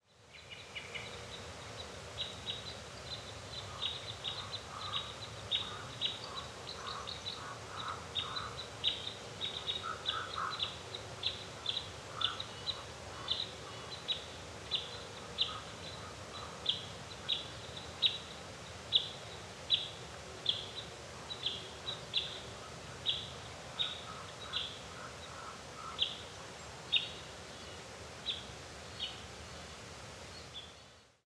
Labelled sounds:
Parrot Crossbill (Loxia pytyopsittacus)
- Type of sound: flight call
- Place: Bullmark, Umeå Municipality, Västerbotten County, Sweden
- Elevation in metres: 70
- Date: 2023-09-18 10:00
- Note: SNR 30dB (ISO/ITU). Call type N21